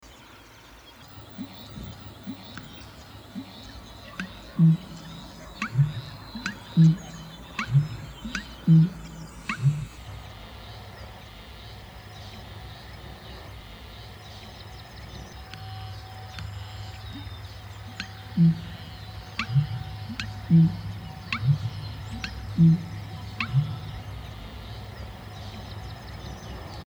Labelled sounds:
Pinnated Bittern (Botaurus pinnatus)
- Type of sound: song
- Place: Tremembé, São Paulo, Brazil
- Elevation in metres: 550
- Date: 2018-10-23 17:30